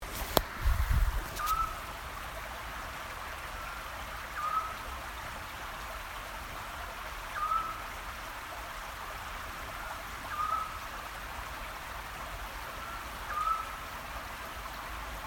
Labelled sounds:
Eurasian Scops Owl (Otus scops)
- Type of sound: call
- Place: Alhambra (near Granada), Granada, Andalucía, Spain
- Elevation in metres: 800
- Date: 2018-03-26 23:30
- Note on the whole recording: Recorded on an iPhone7 via RøDE Rec. 2 owls heard during night walk down to Albacin from Alhambra Palace. One was very close and can be heard prominently. The other was replying from some distance and can be heard faintly in the background. Quiet and groomed urban park like environment with considerable tree canopy